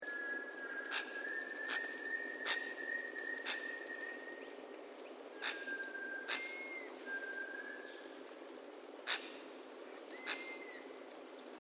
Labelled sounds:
Curl-crested Aracari (Pteroglossus beauharnaisii)
- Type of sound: call
- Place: Cristalino Jungle Lodge, MT, Brazil
- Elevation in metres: 260
- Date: 2011-09-30 16:27
- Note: A few assorted barks. Wind noise below 100Hz filtered. Bird singing from atop canopy next to the 50m tower, in terra firme forest